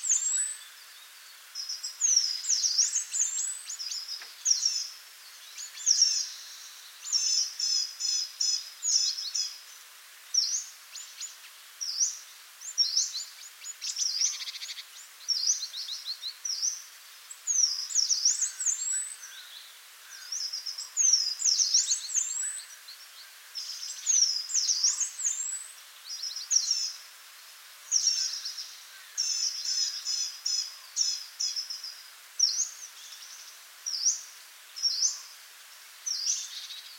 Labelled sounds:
Yellow-browed Warbler (Phylloscopus inornatus)